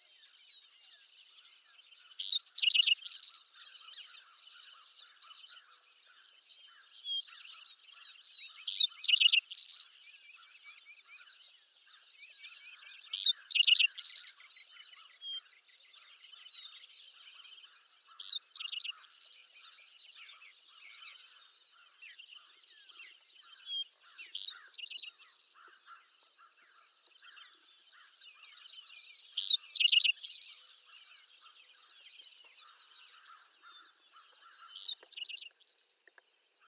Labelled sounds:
Dickcissel (Spiza americana)
- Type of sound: song